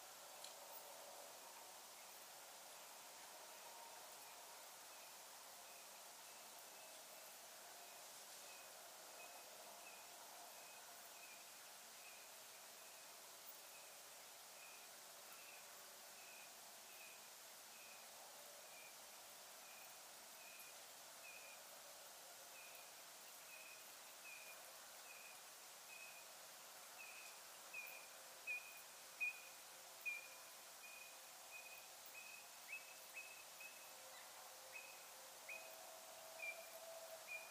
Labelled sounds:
Eurasian Dotterel (Charadrius morinellus)
- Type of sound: nocturnal flight call
- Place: Saint-Avertin, Indre-et-Loire, Centre-Val de Loire, France
- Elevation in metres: 80
- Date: 2020-09-16 04:05